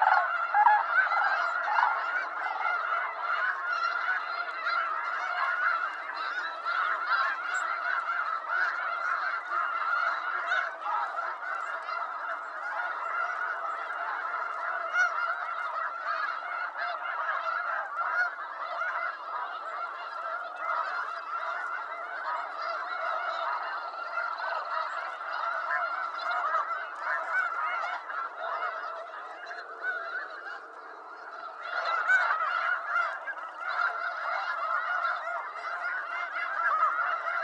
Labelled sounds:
Snow Goose (Anser caerulescens)
- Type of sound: call